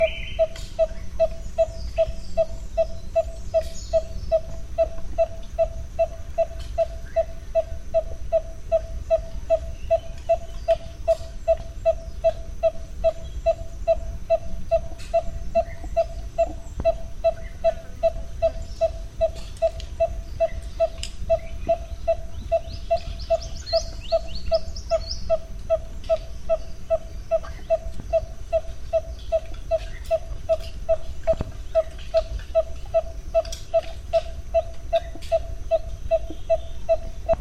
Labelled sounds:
Malabar Barbet (Psilopogon malabaricus)
- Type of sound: call
- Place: Khotigao, Uttara Kannada, Goa, India
- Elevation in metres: 110
- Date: 2009-02-26 07:20